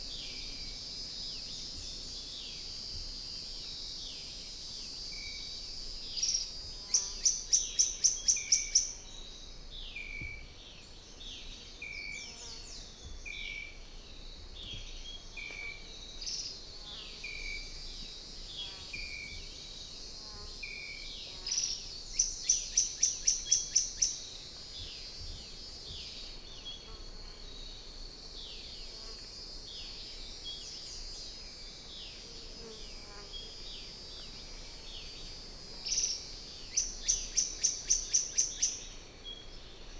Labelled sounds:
Ochre-breasted Foliage-gleaner (Anabacerthia lichtensteini)